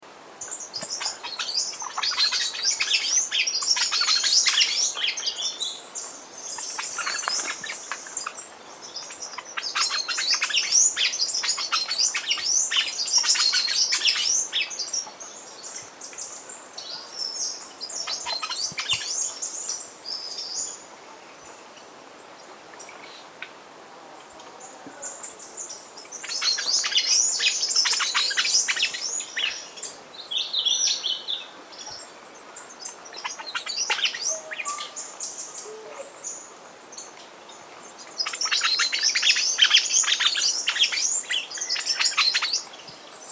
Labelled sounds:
Yellow-green Brushfinch (Atlapetes luteoviridis)
- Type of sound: song
- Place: Cerro Colorado, Panama
- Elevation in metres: 1500
- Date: 2016-12-25